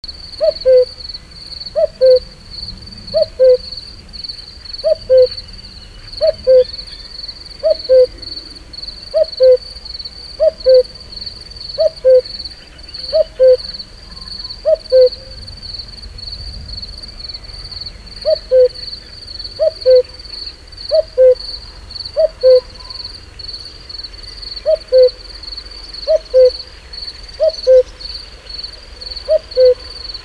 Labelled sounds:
Common Cuckoo (Cuculus canorus)
- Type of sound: call
- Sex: male
- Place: Kunpeszér, Kunszentmiklós District, Bács-Kiskun, Hungary
- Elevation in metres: 90
- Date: 2017-05-08 19:18